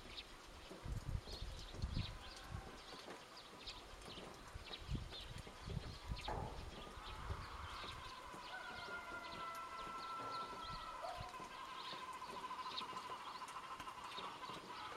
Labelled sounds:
House Sparrow (Passer domesticus)